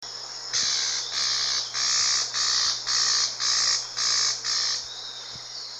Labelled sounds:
Riverside Wren (Cantorchilus semibadius)
- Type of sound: scold
- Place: Parque Nacional Carara, Puntaneras, Costa Rica
- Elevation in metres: 20